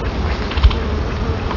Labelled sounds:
White-chinned Woodcreeper (Dendrocincla merula)
- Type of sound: call
- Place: Cocha Cashu Biological Station, Manu National Park, Peru
- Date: 2001-08-22
- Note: one burst of three note call. Habitat: Evergreen lowland forest, Flood plain forest. Ref: CC3B296